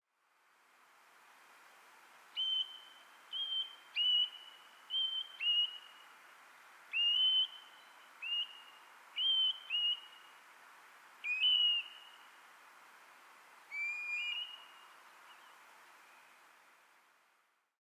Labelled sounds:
European Golden Plover (Pluvialis apricaria)
- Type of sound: nocturnal flight call
- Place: Coulaines, Sarthe, Pays de la Loire, France
- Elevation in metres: 50
- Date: 2022-01-01 04:30